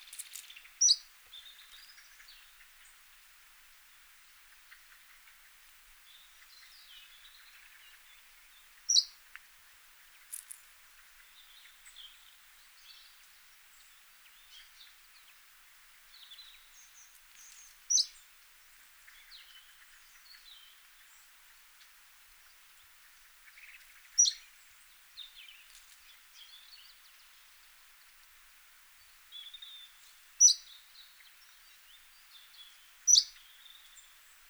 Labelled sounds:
Canary Islands Chiffchaff (Phylloscopus canariensis)
- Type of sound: call
- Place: Isla de la Gomera (near El Cedro), Santa Cruz de Tenerife, Canarias, Spain
- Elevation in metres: 850
- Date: 2017-01-17 08:28